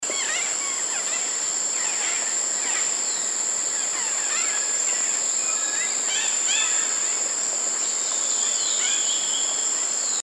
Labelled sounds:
Red-breasted Parakeet (Psittacula alexandri)
- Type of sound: flight call
- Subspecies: cala
- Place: Teupah Selatan, Kabupaten Simeulue, Aceh, Indonesia
- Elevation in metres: 60
- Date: 2019-09-01 08:33